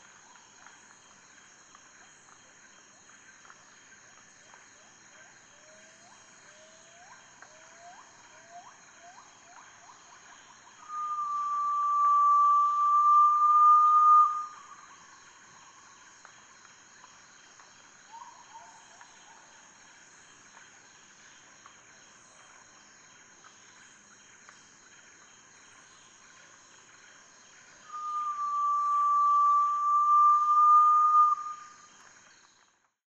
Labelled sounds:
Black-crowned Pitta (Erythropitta ussheri)